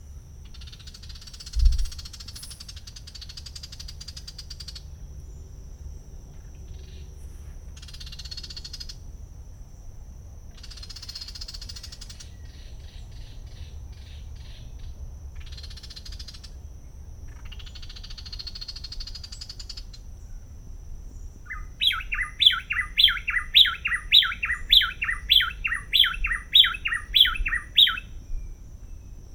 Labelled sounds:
Buff-breasted Wren (Cantorchilus leucotis)
- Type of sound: call, song
- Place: Old Gamboa Road, Panama Province, Panama
- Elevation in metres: 90
- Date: 2017-11-14 06:49